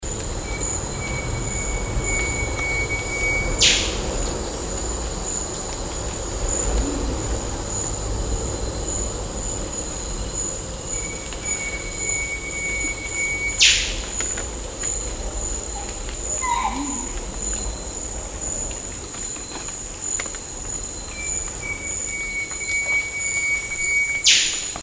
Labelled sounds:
Blue Jewel-babbler (Ptilorrhoa caerulescens)
- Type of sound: song
- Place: Kiunga-Tabubil road, km 17, Western Province, Papua New Guinea
- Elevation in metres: 50
- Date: 2008-09-12 07:30